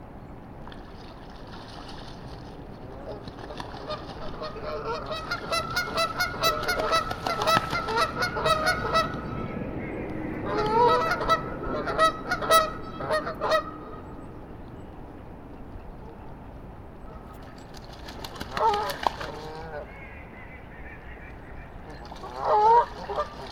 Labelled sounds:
Canada Goose (Branta canadensis)
- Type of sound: call
- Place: Le Grand Jard (near Châlons-en-Champagne), Marne, Grand Est, France
- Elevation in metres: 80
- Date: 2019-01-31 13:00